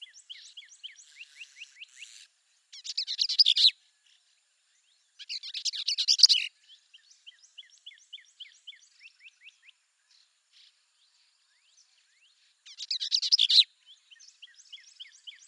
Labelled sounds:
Bell's Vireo (Vireo bellii)
- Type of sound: song